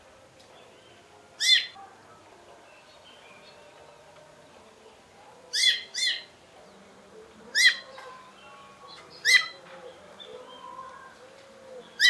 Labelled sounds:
Creamy-bellied Thrush (Turdus amaurochalinus)
- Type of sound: call
- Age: adult
- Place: Reserva do Setor Sítio de Recreio Caraíbas-Goiânia, Goiás, Brazil
- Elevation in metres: 750
- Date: 2022-06-25 17:01